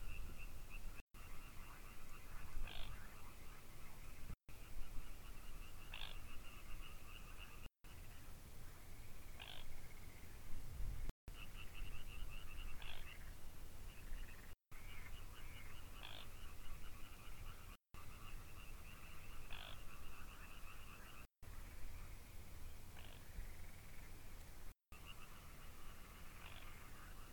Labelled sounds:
Baillon's Crake (Zapornia pusilla)
- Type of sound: call